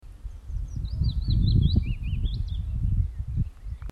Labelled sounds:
Willow Warbler (Phylloscopus trochilus)
- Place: Cilgwyn, Lllangadog, Wales, United Kingdom
- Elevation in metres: 77
- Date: 2022-07-05 10:00